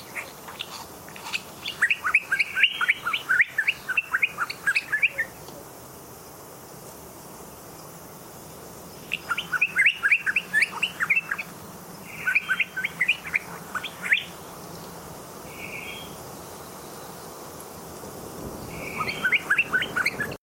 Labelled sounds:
Bokmakierie (Telophorus zeylonus)
- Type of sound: call